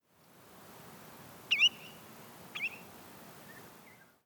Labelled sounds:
Spotted Redshank (Tringa erythropus)
- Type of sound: call
- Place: Gmina Krzywiń (near Krzywiń), Powiat kościański, Wielkopolskie, Poland
- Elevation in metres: 70
- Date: 2021-08-10 10:40
- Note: Flooded meadow. ME 66, Tascam DR-100 MK III